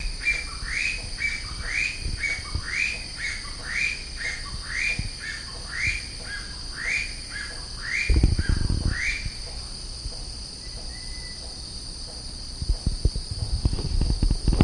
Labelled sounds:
Taiwan Bamboo Partridge (Bambusicola sonorivox)
- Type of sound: song
- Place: 祥莉花園, Hsinchu County, Taiwan
- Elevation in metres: 1000
- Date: 2022-08-15 06:48